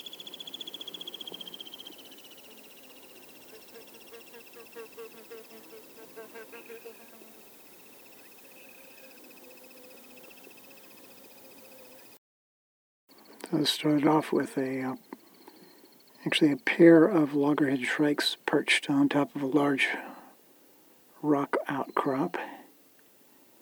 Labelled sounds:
Loggerhead Shrike (Lanius ludovicianus)
- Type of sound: song